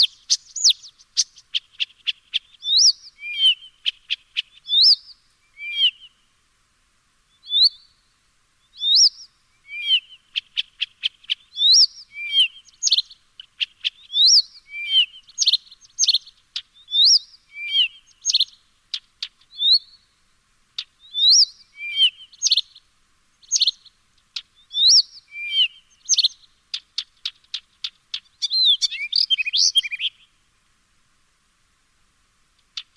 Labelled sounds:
Blyth's Reed Warbler (Acrocephalus dumetorum)
- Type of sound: song